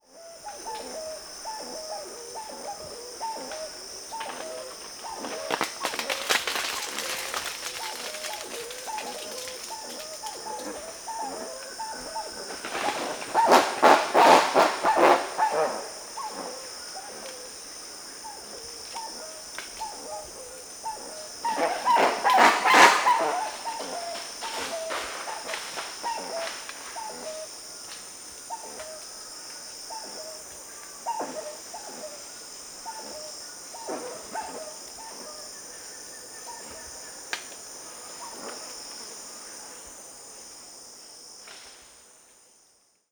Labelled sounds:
Spix's Guan (Penelope jacquacu)
- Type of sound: alarm call
- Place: Madre de Dios, CICRA-Los Amigos Research Station, Peru
- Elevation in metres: 280
- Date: 2010-08-19 12:00
- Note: two birds flushed from understory of interior lowland tropical forest; Field Number: JRS 026